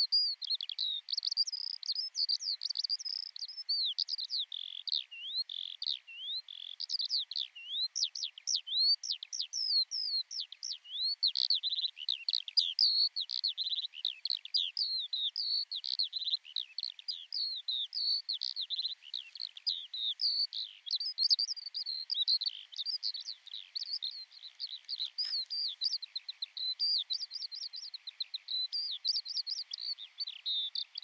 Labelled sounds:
Eurasian Skylark (Alauda arvensis)
- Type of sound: song